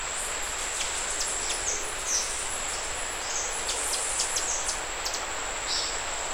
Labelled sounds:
Blue-necked Tanager (Stilpnia cyanicollis)
- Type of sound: song
- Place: San Juan de Colon, Tachira 200 -, Venezuela
- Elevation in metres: 300
- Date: 1996-12-20 16:00